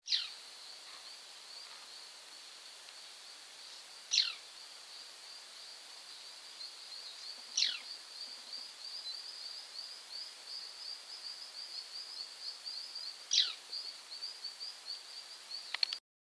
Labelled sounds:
White-bearded Manakin (Manacus manacus)
- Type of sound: song
- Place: Belo Oriente, Minas Gerais, Brazil
- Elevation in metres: 260
- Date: 2014-01-11 15:00